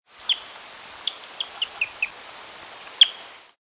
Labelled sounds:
Pearly-vented Tody-Tyrant (Hemitriccus margaritaceiventer)
- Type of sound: call
- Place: Acambuco, Tartagal, Salta, Argentina
- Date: 2005-05-10